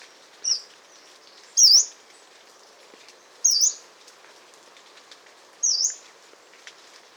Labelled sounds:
Yellow-browed Warbler (Phylloscopus inornatus)
- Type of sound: call
- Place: Audinghen, Pas-de-Calais, Hauts-de-France, France
- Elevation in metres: 60
- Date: 2020-10-03 07:30